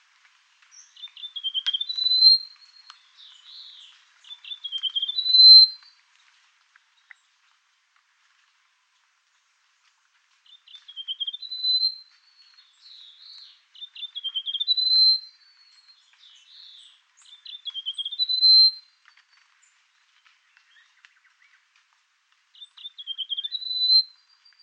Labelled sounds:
Russet-crowned Warbler (Myiothlypis coronata)
- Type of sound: song
- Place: Oxapampa, Pasco, Peru
- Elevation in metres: 2600
- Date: 2015-06-08 07:30